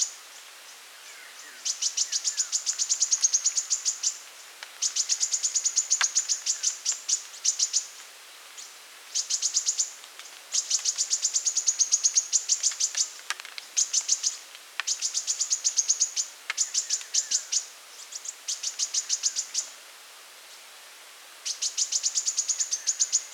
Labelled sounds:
Mrs. Gould's Sunbird (Aethopyga gouldiae)
- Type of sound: call